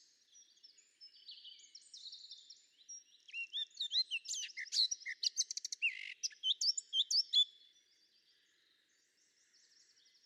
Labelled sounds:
Eurasian Blackcap (Sylvia atricapilla)